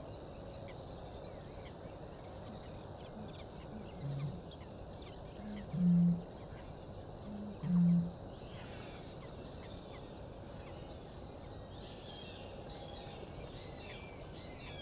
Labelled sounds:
Eurasian Bittern (Botaurus stellaris)
- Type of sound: song